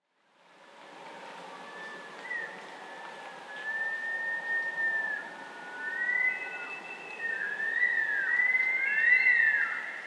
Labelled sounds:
Bush Stone-curlew (Burhinus grallarius)
- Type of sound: song
- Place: Old Mill Dam, Dryandra Woodland, Western Australia, Australia
- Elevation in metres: 320
- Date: 2017-07-25 06:00